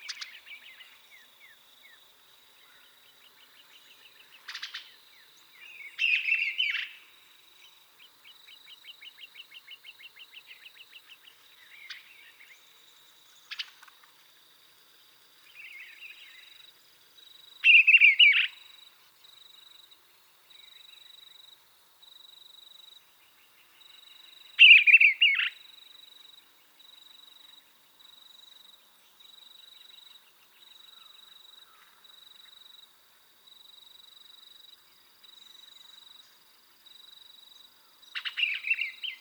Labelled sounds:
Eastern Bluebird (Sialia sialis)